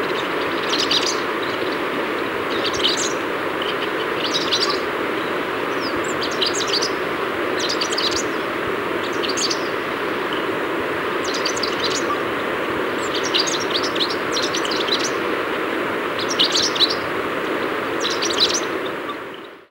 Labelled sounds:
Giant Conebill (Conirostrum binghami)
- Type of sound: song